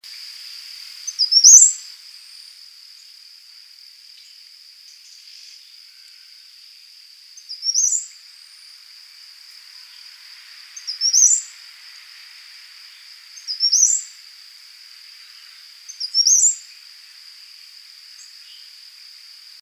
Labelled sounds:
Isthmian Wren (Cantorchilus elutus)
- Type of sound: song
- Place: La Finca Suiza, Fortuna NP, Chiriqui, Panama., Panama
- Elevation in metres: 1500
- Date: 2010-04-15 08:00